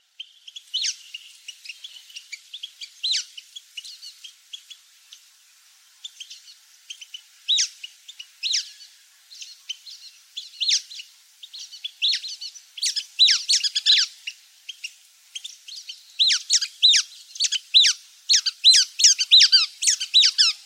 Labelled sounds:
Brown-headed Nuthatch (Sitta pusilla)
- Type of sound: call
- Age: adult
- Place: St. Sebastian River Preserve SP, Brevard County, Florida, United States
- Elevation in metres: 10
- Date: 2019-03-31 10:37
- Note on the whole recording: Small flock in a stand of Long-leaf Pine in open prairie/palmetto habitat